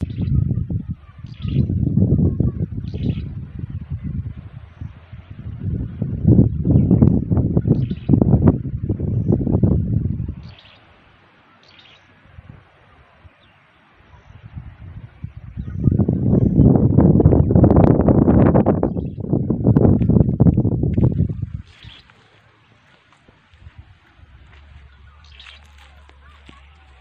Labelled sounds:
Long-tailed Fiscal (Lanius cabanisi)
- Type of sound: call
- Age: adult
- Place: Mandegee farm, oloitoktok, Kenya
- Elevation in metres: 1500
- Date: 2020-10-02 16:49